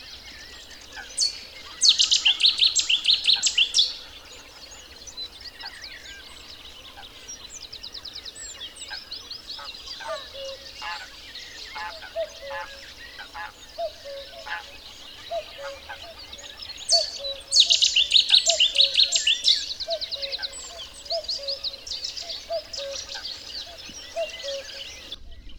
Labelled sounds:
Cetti's Warbler (Cettia cetti)
- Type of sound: call, song
- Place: Saint-Vigor-d'Ymonville, Seine-Maritime, Normandie, France
- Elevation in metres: 0
- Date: 2019-04-22 07:00